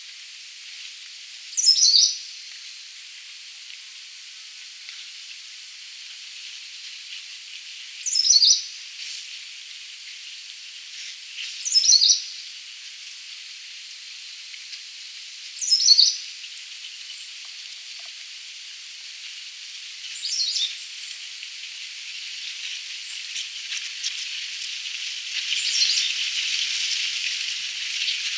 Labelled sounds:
Hainan Leaf Warbler (Phylloscopus hainanus)
- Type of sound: call, song
- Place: Jianfengling, Hainan, China
- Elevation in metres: 1000
- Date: 2018-12-07 09:30
- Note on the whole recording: many calls, but presumably two strophes of song at 0:59 and 1:05